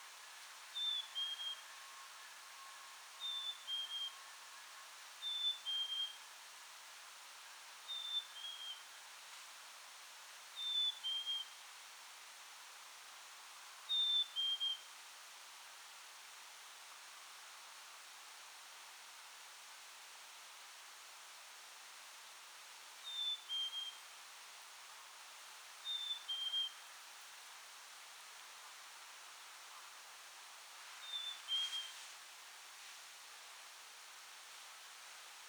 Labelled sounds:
Black-capped Chickadee (Poecile atricapillus)
- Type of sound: song
- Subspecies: garrinus
- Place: Loveland, Larimer County, Colorado, United States
- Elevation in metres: 1500
- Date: 2019-02-26 08:11